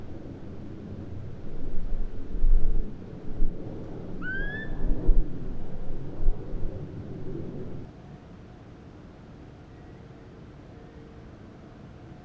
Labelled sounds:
Eurasian Curlew (Numenius arquata)
- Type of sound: flight call
- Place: Arnhem, Arnhem, Gelderland, Netherlands
- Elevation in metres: 10
- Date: 2015-08-28 05:30